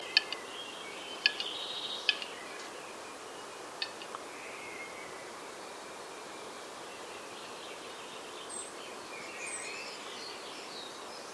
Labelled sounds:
Western Capercaillie (Tetrao urogallus)
- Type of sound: song
- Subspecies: aquitanicus
- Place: Urdos, Pyrénées-Atlantiques, Nouvelle-Aquitaine, France
- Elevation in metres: 750
- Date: 2019-05-30 07:00